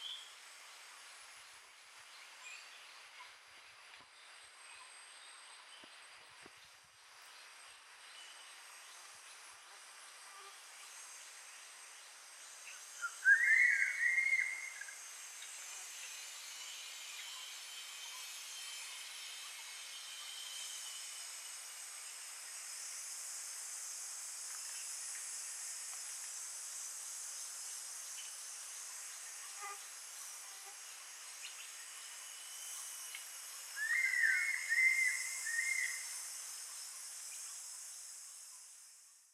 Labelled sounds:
Crested Serpent Eagle (Spilornis cheela)
- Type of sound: call